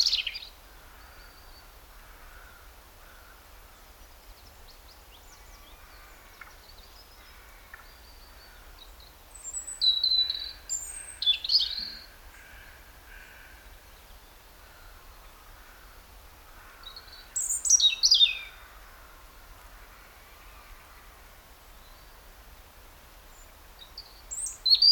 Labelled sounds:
European Robin (Erithacus rubecula)
- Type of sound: song